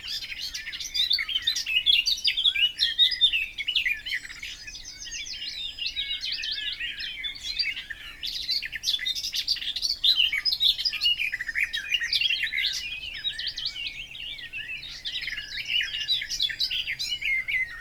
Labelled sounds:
Garden Warbler (Sylvia borin)
- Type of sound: song